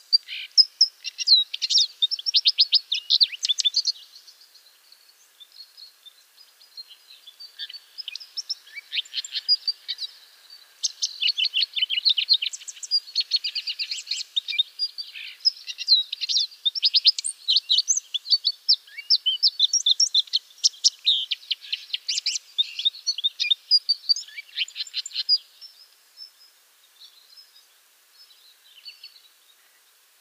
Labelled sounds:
Lawrence's Goldfinch (Spinus lawrencei)